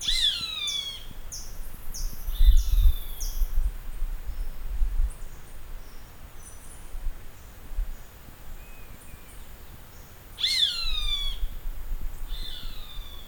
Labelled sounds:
Roadside Hawk (Rupornis magnirostris)
- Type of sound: song